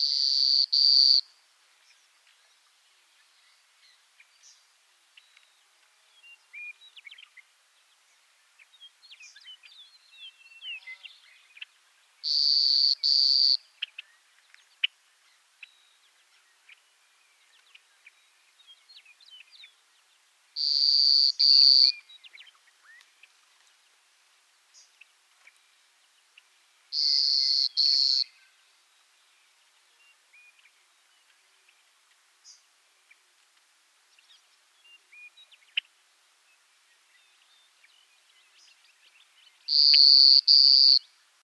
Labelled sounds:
Clay-colored Sparrow (Spizella pallida)
- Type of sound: song